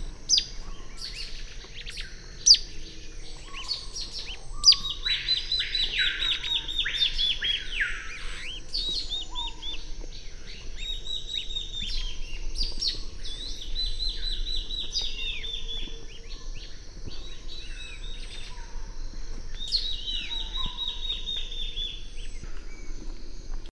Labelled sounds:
Black-faced Antbird (Myrmoborus myotherinus)